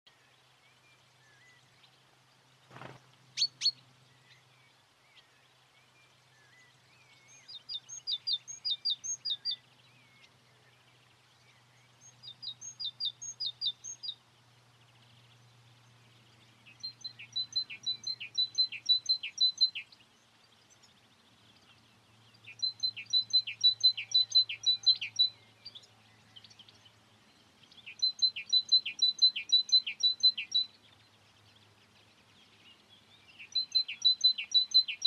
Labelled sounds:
Great Tit (Parus major)
- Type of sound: song
- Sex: male
- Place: arroyo algarbe, hinojos, huelva, andalucía, Spain
- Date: 2017-03-07
- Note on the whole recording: Grabado en un olivar con un viñedo cercano. Más lejos el curso de un arroyo con su característica vegetación riparia